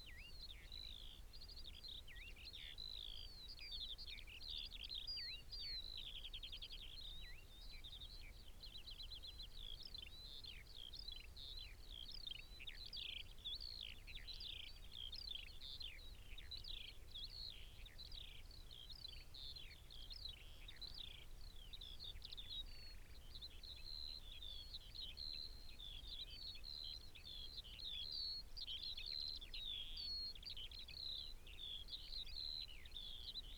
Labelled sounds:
Eurasian Skylark (Alauda arvensis)
- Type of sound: song